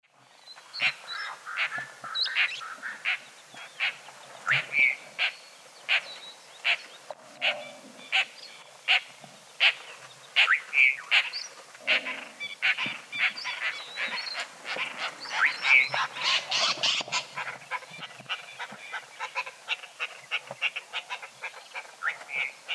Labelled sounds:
Lilac-breasted Roller (Coracias caudatus)
- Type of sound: call
- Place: Serengeti National Park (Lobo), Mara, Tanzania
- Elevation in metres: 1800
- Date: 2011-11-17 07:57
- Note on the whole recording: Habitat: savannah and grassland